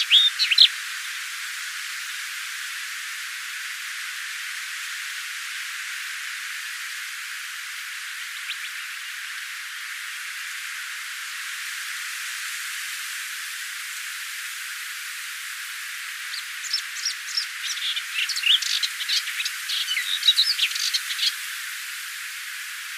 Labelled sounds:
Melodious Warbler (Hippolais polyglotta)
- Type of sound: song